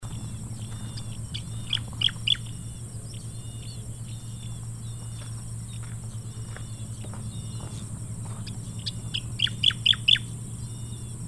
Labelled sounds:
Striated Grassbird (Megalurus palustris)
- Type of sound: song
- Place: Tempasuk paddyfields, Kota Belud, Sabah, Borneo, Malaysia
- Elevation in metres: 0
- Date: 2009-03-16 08:40